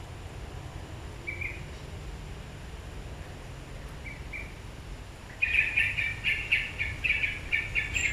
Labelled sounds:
Yellow-vented Bulbul (Pycnonotus goiavier)
- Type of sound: call, flight call
- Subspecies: gourdini
- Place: Stapok Area of Batu Kawa, Bahagian Kuching, Sarawak, Malaysia
- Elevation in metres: 10
- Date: 2020-11-14 11:53